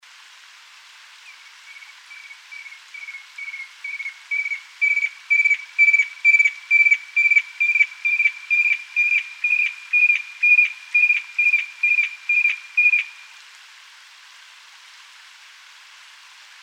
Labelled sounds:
Eared Quetzal (Euptilotis neoxenus)
- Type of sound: song
- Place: Cerro Cinco Millas, near Madera, Chihuahua, Mexico
- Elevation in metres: 2300
- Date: 2013-08-10 08:06
- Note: 6th recording of this individual; RPB